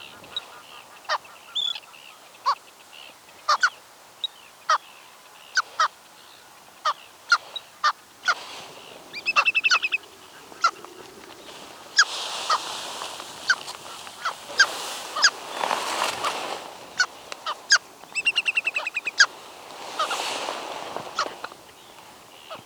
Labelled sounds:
Parasitic Jaeger (Stercorarius parasiticus)
- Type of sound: alarm call